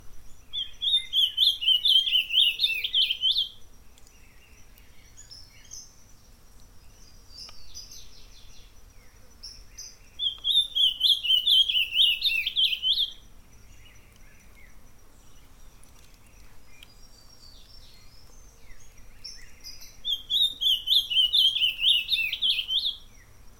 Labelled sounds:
Ultramarine Grosbeak (Cyanoloxia brissonii)
- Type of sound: song
- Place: Botucatu, São Paulo, Brazil
- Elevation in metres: 850
- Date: 2018-09-24 09:00